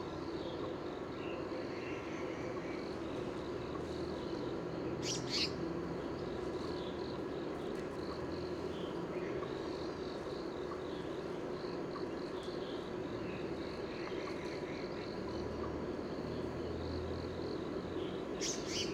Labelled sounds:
Black-naped Monarch (Hypothymis azurea)
- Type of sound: call